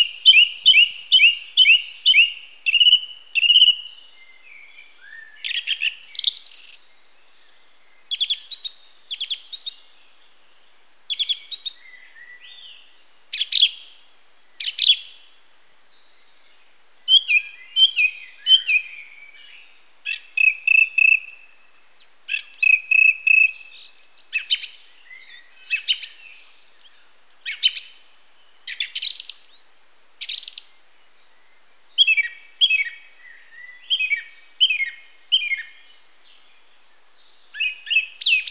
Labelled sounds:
Song Thrush (Turdus philomelos)
- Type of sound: song